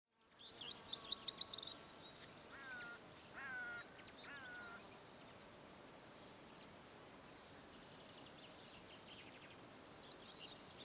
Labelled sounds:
Corn Bunting (Emberiza calandra)
- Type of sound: song
- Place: Darkesh, Maneh Va Samalqan, North Khorasan Province, Iran
- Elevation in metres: 1700
- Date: 2022-04-29 13:30
- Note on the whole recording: Same bird as XC744218. sd702 + me66